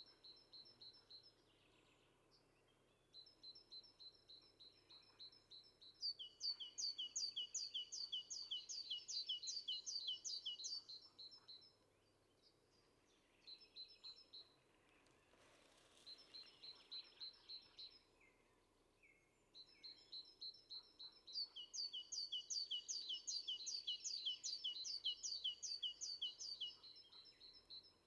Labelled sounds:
Great Tit (Parus major)
- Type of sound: song